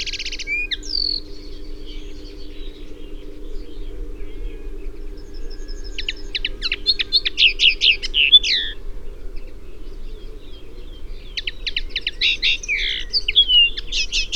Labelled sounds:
Common Linnet (Linaria cannabina)
- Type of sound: song